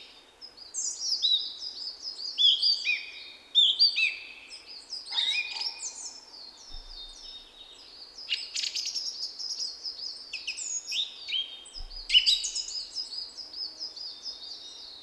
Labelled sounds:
Song Thrush (Turdus philomelos)
- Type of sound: song